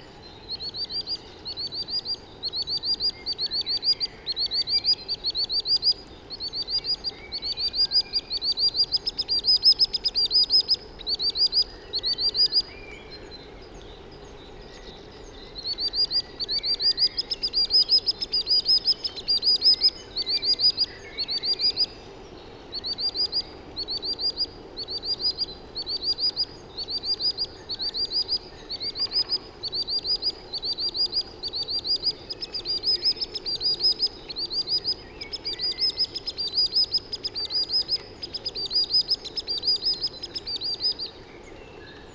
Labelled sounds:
Common Sandpiper (Actitis hypoleucos)
- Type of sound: song